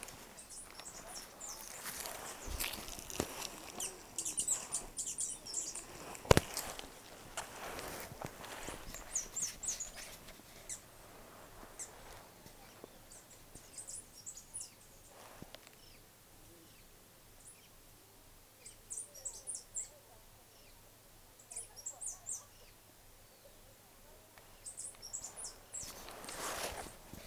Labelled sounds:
Fiery-throated Hummingbird (Panterpe insignis)
- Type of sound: call